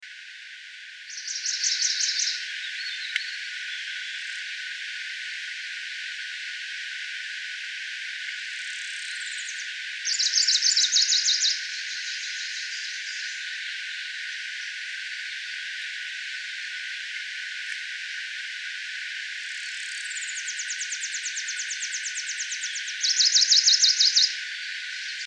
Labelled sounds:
Greenish Warbler (Phylloscopus trochiloides)
- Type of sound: song
- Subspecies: trochiloides
- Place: Primeval Forest area, Jiuzhaigou National Park, Sichuan, China
- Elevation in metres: 2500
- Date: 2012-05-27 09:45